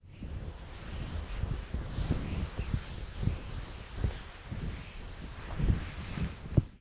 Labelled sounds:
Japanese Thrush (Turdus cardis)
- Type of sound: call
- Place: Hong Kong, Sai Kung District, New Territories, China
- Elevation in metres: 40
- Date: 2014-01-01 11:00